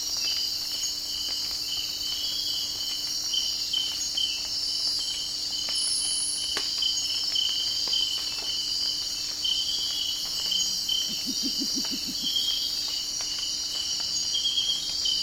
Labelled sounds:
Spectacled Owl (Pulsatrix perspicillata)